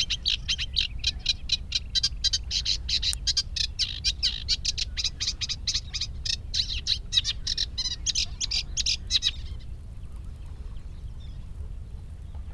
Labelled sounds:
Eurasian Reed Warbler (Acrocephalus scirpaceus)
- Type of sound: song